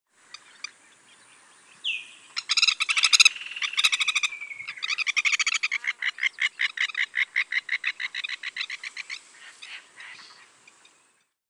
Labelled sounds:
Long-toed Lapwing (Vanellus crassirostris)
- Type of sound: call
- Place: Mahango Game reserve, Namibia
- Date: 2016-11-21 8:00